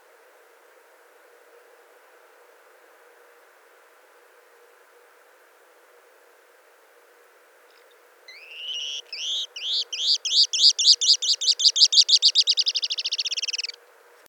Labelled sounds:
Junin Canastero (Asthenes virgata)
- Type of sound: song